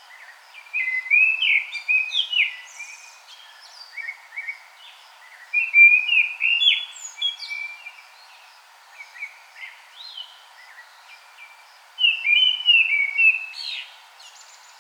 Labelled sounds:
Grey-winged Blackbird (Turdus boulboul)
- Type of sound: dawn song